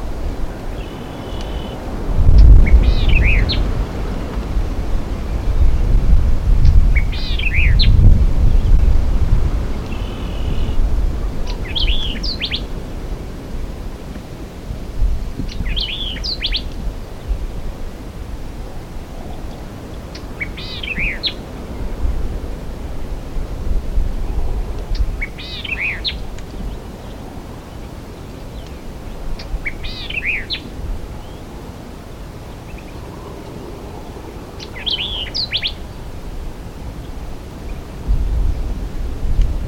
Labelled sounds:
White-eyed Vireo (Vireo griseus)
- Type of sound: song